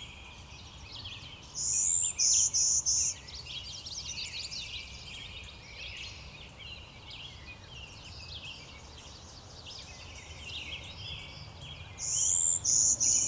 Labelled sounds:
Golden-winged Warbler (Vermivora chrysoptera)
- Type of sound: song